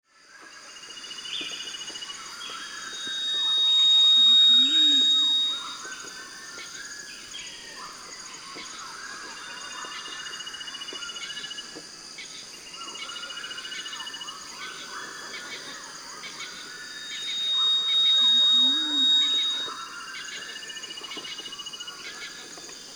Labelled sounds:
Glossy-mantled Manucode (Manucodia ater)
- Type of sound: song
- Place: Waigeo, Raja Ampat Islands, West Papua, Indonesia
- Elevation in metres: 750
- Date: 2014-12-30 06:00
- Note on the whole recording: Unfortunately rain!